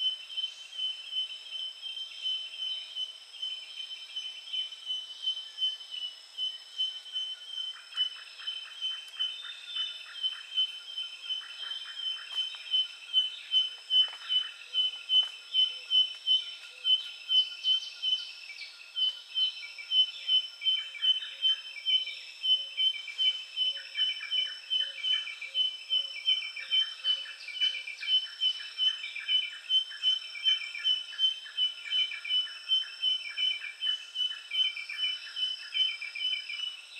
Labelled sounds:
Red-cheeked Wattle-eye (Platysteira blissetti)
- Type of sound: song